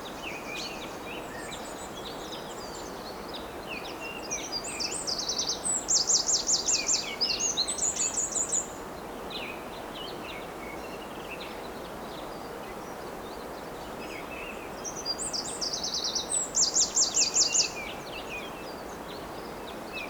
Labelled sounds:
Eurasian Wren (Troglodytes troglodytes)
- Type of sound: song